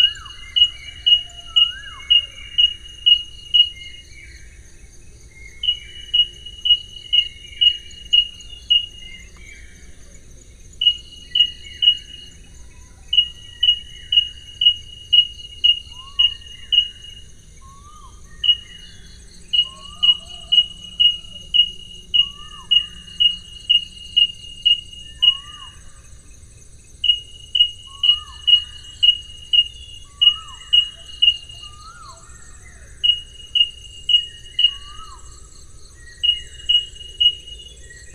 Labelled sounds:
Greater Racket-tailed Drongo (Dicrurus paradiseus)
- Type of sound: call